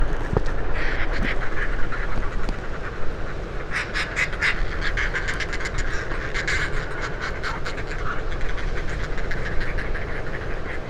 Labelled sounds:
Northern Fulmar (Fulmarus glacialis)
- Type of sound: call
- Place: Tory Island, County Donegal, County Donegal, Ireland
- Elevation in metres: 10
- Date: 2021-06-05 13:00